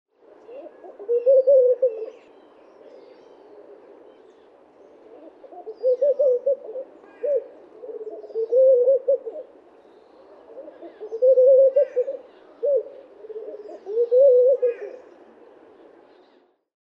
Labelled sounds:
Laughing Dove (Spilopelia senegalensis)
- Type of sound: song
- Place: Simbo resort, Lake Langano, Ethiopia
- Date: 2015-12-08 17:00